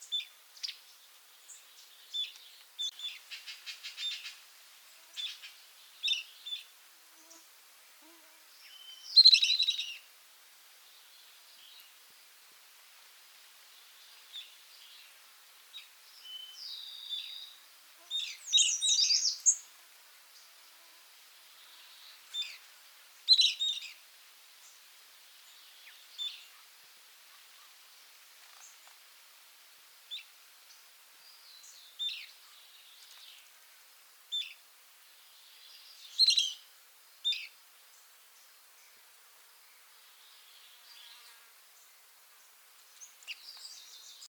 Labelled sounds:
Northern Beardless Tyrannulet (Camptostoma imberbe)
- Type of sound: call